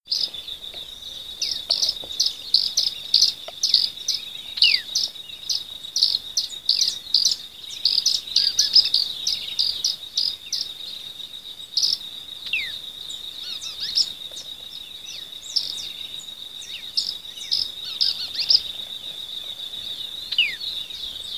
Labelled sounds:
Common Tody-Flycatcher (Todirostrum cinereum)
- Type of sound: call, song
- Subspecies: coloreum
- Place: Poções, Bahia, Brazil
- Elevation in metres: 1000
- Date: 2016-10-27 05:00